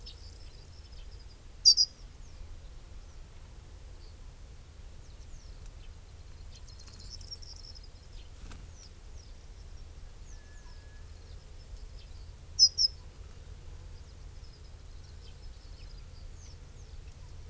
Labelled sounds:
Dunnock (Prunella modularis)
- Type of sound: call
- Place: Ryedale District (near Helperthorpe), North Yorkshire, England, United Kingdom
- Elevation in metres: 80
- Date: 2018-07-21 05:38
- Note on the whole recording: Dunnock call ... not filtered ... open lavalier mics clipped to hedgerow ... background noise